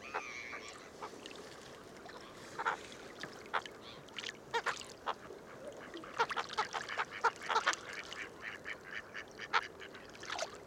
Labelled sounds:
Slender-billed Gull (Chroicocephalus genei)
- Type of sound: call